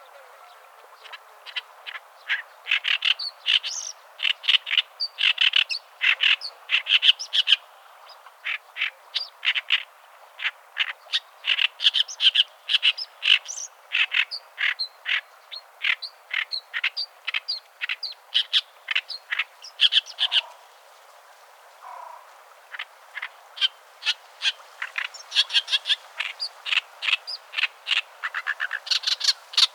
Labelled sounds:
Oriental Reed Warbler (Acrocephalus orientalis)
- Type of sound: song